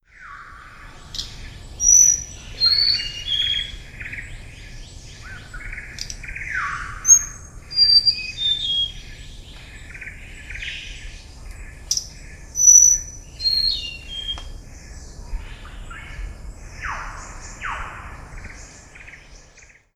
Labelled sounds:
Grey-chested Jungle Flycatcher (Cyornis umbratilis)
- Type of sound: song
- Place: Gunung Arong Forest Reserve, Mersing (near Endau), Johor, Malaysia
- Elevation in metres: 10
- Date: 2015-06-01 08:30